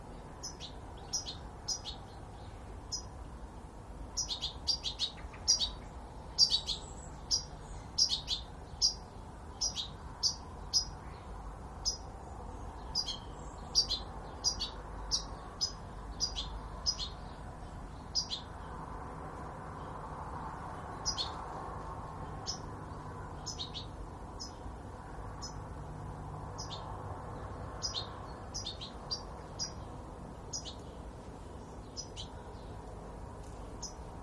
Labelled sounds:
European Goldfinch (Carduelis carduelis)
- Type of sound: call, song
- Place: Region Hannover (near Uetze), Niedersachsen, Germany
- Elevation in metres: 60
- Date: 2021-09-15 07:45
- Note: Tascam DR-05X –DayMiG recording - not modified. Birds eating seeds of Sunflowers